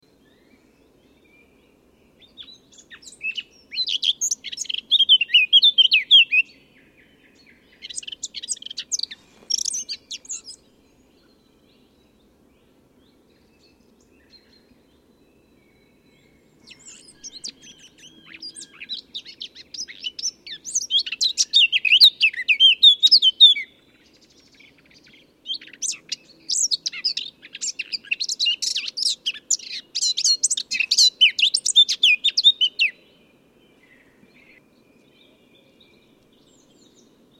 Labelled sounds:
Eurasian Blackcap (Sylvia atricapilla)
- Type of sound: song
- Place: Ternand, Rhône, Auvergne-Rhône-Alpes, France
- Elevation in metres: 650
- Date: 2019-04-13 07:30